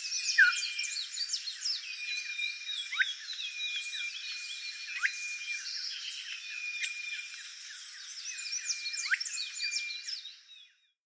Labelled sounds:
Black-striped Sparrow (Arremonops conirostris)
- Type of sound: call